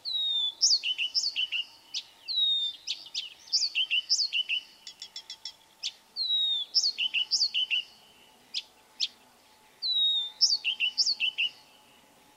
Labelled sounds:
Blyth's Reed Warbler (Acrocephalus dumetorum)
- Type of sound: song